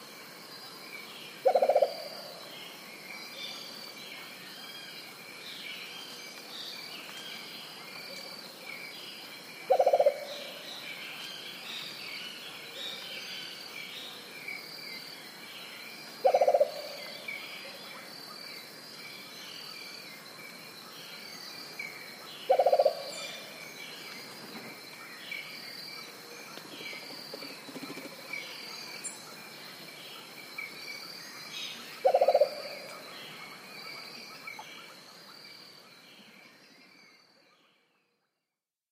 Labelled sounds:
Rufous-capped Motmot (Baryphthengus ruficapillus)
- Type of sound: song
- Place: Reserva Ecológica de Guapi Açu (REGUA), RJ, Brazil
- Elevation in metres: 30
- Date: 2015-10-19 05:30